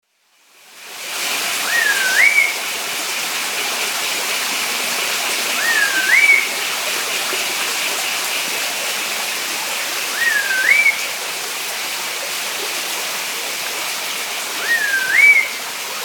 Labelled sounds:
Red-tailed Laughingthrush (Trochalopteron milnei)
- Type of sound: song
- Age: adult
- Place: Kuankuoshui (near Zun Yi Shi), Gui Zhou Sheng, China
- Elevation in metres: 1200
- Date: 2022-06-07 14:00